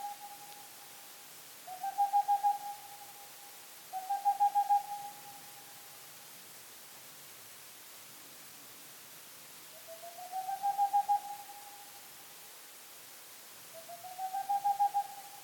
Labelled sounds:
Boreal Owl (Aegolius funereus)
- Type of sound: song